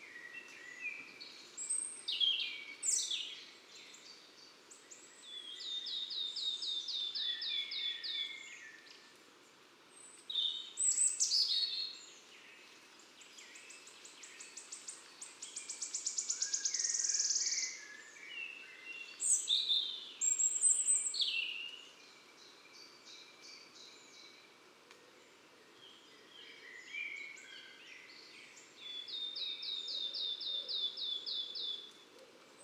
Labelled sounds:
Wood Warbler (Phylloscopus sibilatrix)
- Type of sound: song